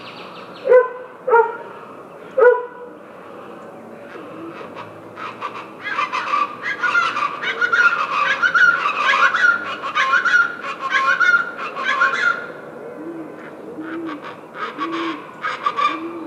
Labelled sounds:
Plain Chachalaca (Ortalis vetula)
- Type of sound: song